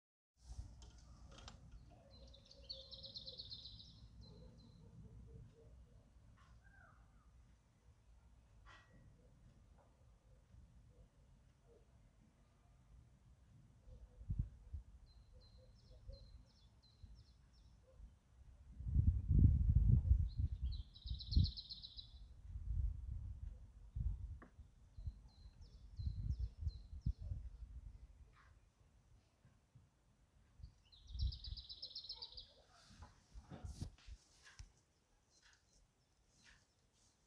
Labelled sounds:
Lesser Whitethroat (Curruca curruca)
- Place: Garden, Poland
- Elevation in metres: 143
- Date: 2022-04-25 17:00
- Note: Bird singing in garden at afternoon